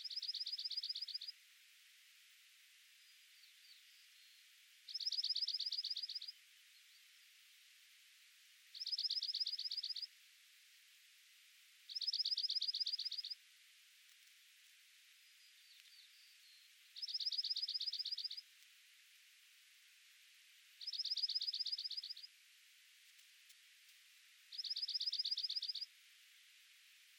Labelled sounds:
Dark-eyed Junco (Junco hyemalis)
- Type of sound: song